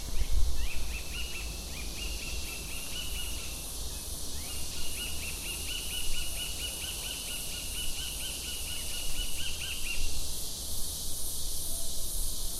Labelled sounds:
Roadside Hawk (Rupornis magnirostris)
- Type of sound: song
- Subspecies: magniplumis
- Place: Rio de Janeiro, Rio de Janeiro, Rio de Janeiro, Brazil
- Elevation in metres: 60
- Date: 2017-01-14 09:00